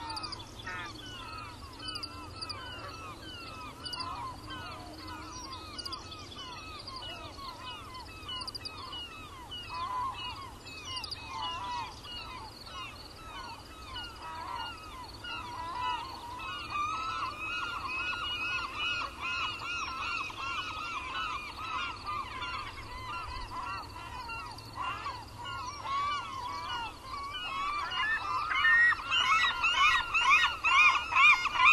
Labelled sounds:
Glaucous-winged Gull (Larus glaucescens)
- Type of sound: call